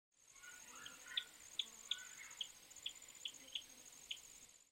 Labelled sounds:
Rufous-sided Crake (Laterallus melanophaius)
- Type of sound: call
- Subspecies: melanophaius
- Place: Lagunas del Cielo, Serrania de Acambuco, Tartagal, Salta, Argentina